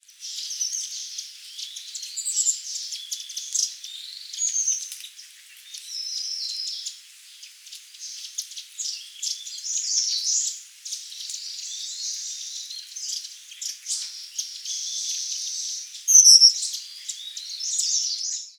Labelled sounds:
Rufous-winged Fulvetta (Schoeniparus castaneceps)
- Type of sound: call
- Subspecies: castaneceps
- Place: Upper Border Police Checkpoint, Doi Lang, Thailand
- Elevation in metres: 2000
- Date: 2021-12-25 13:30
- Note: Mixed flock with many small passerines